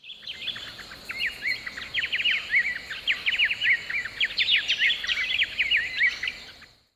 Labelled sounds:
White-gaped Honeyeater (Stomiopera unicolor)
- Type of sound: song
- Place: Kakadu National Park (near Kakadu), Northern Territory, Australia
- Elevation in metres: 20
- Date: 2012-10-27 08:30